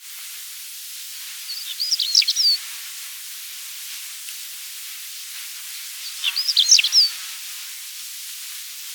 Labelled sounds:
European Stonechat (Saxicola rubicola)
- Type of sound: song, song in flight
- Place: Aumelas, Hérault, Occitanie, France
- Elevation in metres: 200
- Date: 2017-04-22 15:00